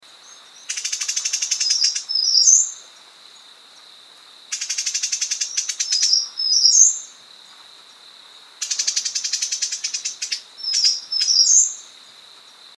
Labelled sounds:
Isthmian Wren (Cantorchilus elutus)
- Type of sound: call
- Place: Cerro Colorado, Panama
- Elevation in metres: 800
- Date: 2016-12-26